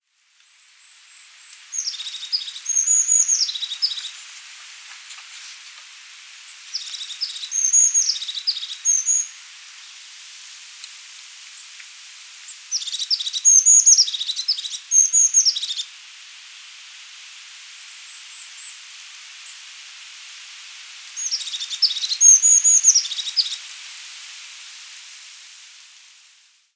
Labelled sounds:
European Crested Tit (Lophophanes cristatus)
- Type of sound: call
- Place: Frövisjön, Västerås, Västmanland County, Sweden
- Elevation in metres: 40
- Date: 2011-08-11 15:00